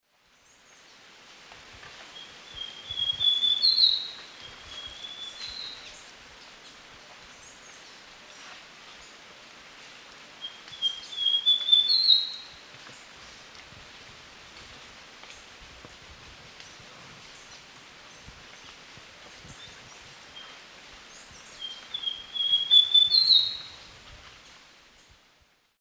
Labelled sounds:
Grey-and-gold Warbler (Myiothlypis fraseri)
- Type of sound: song
- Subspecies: ochraceicrista
- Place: Los Ríos: Jauneche, Ecuador
- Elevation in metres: 70
- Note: Moore et al. 2013: Bird Sounds of Ecuador DVD 2 males. Edited